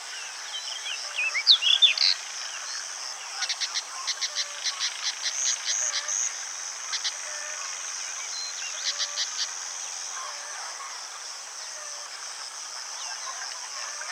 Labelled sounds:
Pied Bush Chat (Saxicola caprata)
- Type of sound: song